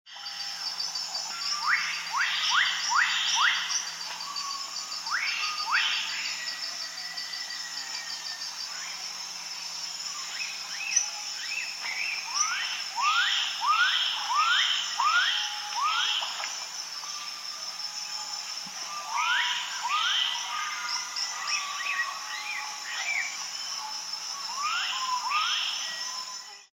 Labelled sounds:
Black-capped Donacobius (Donacobius atricapilla)
- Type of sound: song
- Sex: female, male
- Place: Tipishca Lodge, Madre de Dios, Peru
- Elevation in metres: 220
- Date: 2013-02-21 06:03